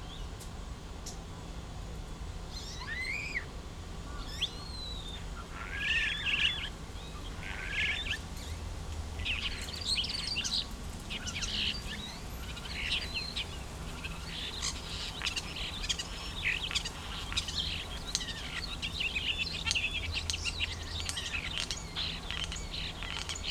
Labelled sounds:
Common Starling (Sturnus vulgaris)